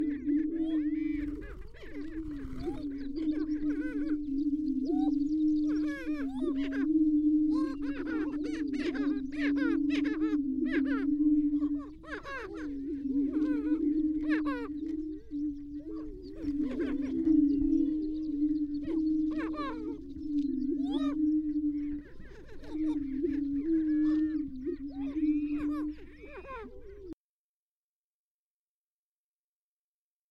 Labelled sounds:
Greater Prairie Chicken (Tympanuchus cupido)
- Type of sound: display
- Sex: male
- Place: Bledsoe Ranch (PRIVATE), Wray, Yuma County, Colorado, United States
- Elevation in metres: 1100
- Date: 2019-04-13 06:30